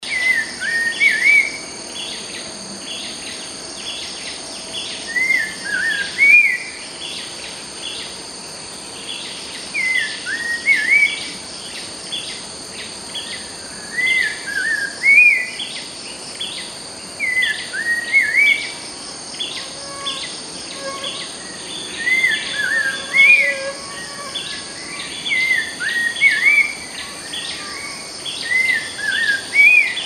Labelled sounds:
Abbott's Babbler (Malacocincla abbotti)
- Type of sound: song
- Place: KSNP; Kuala Selangor, Selangor, Malaysia
- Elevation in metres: 10
- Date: 2015-12-18 07:00